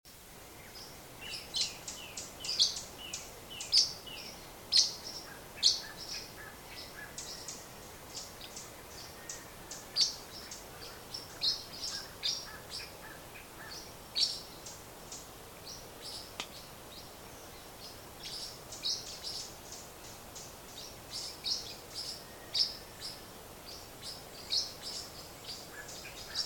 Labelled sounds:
Spectacled Parrotlet (Forpus conspicillatus)
- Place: Vereda Los Bohíos, Hacienda Tintiná, Cuenca río Tapias, Guadual y borde de cañada, Colombia
- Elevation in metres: 830
- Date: 2002-03-05